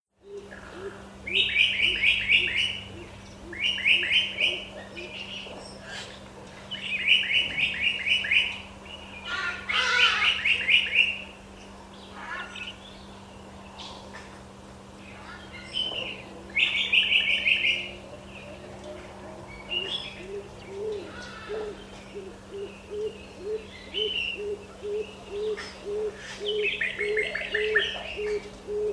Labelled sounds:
Bokmakierie (Telophorus zeylonus)
- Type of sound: call, song
- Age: juvenile
- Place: Langenhoven Park, Bloemfontein, Motheo, Free State, South Africa
- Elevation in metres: 1400
- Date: 2003-03-01 07:30
- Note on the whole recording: A juvenile bird (same individual as in XC582149) learning to sing, and not quite hitting the correct notes! Minor filtering at lower frequencies; normalization to -3dB